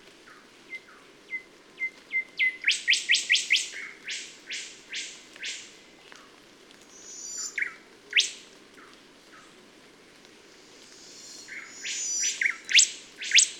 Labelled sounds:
Regent Whistler (Pachycephala schlegelii)
- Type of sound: song